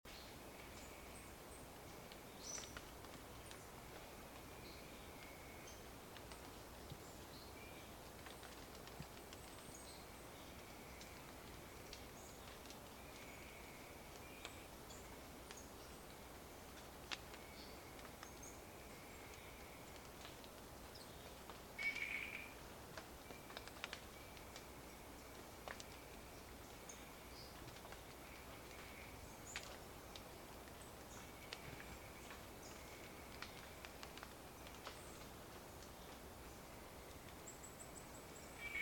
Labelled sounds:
Hooded Mountain Tanager (Buthraupis montana)